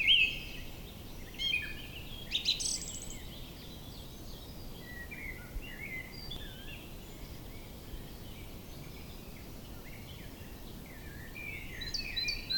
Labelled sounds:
Song Thrush (Turdus philomelos)
- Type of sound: song